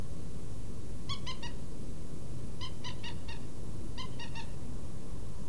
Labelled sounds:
Common Moorhen (Gallinula chloropus)
- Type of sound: flight call, nocturnal flight call
- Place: Great Britain (near Hunmanby), North Yorkshire, England, United Kingdom
- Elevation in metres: 60
- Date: 2021-07-17 00:29